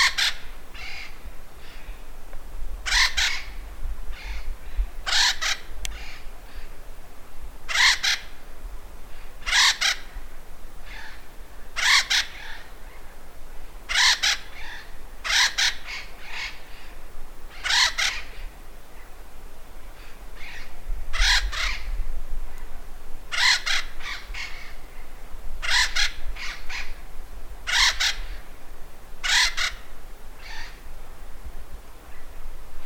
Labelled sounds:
Acorn Woodpecker (Melanerpes formicivorus)
- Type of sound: call